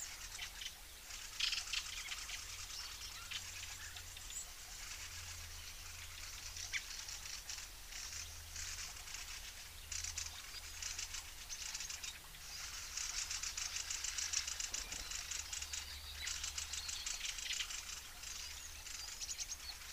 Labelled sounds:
Mistle Thrush (Turdus viscivorus)